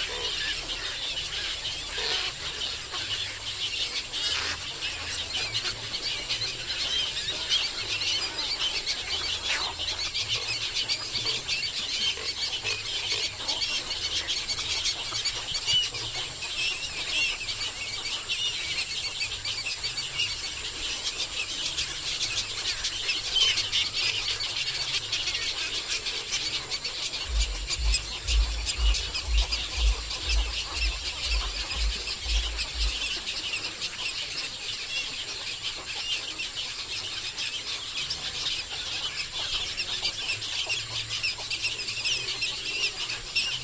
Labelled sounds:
Western Cattle Egret (Bubulcus ibis)
- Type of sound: song